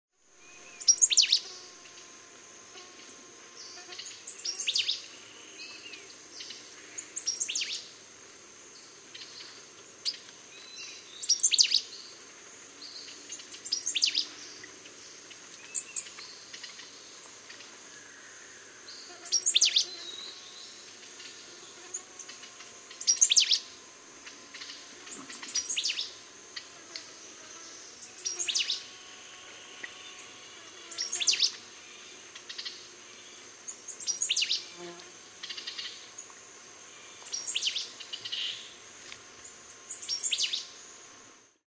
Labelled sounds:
White-lored Euphonia (Euphonia chrysopasta)
- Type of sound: song
- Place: Matraca trail, Inirida, Guainia, Colombia
- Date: 2021-11-21 10:30